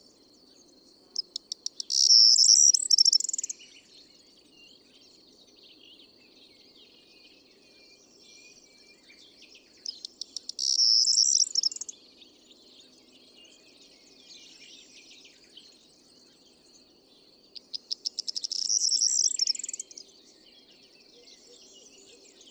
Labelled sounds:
Corn Bunting (Emberiza calandra)
- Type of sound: song
- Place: Arrondissement de Prades (near Arboussols), Pyrénées-Orientales, Occitanie, Marcevol, France
- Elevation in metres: 600
- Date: 2022-05-09 07:57
- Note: Tascam DR05X and Dodotroinc parabole